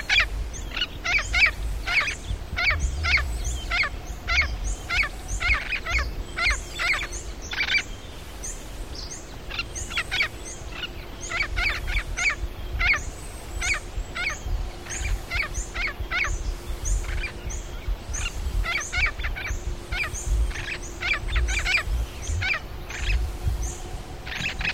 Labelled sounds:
Scaly-naped Amazon (Amazona mercenarius)
- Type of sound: flight call